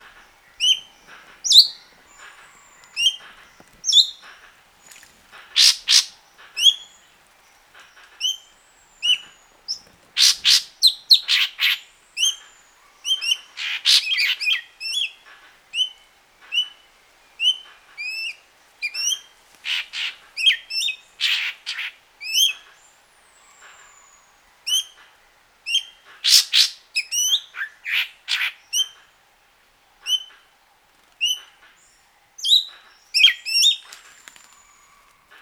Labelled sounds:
Bronzed Drongo (Dicrurus aeneus)
- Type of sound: call, song
- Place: Lung Sin waterhole, Kaeng Krachan, Phetchaburi, Thailand
- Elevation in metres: 150
- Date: 2021-02-16 17:00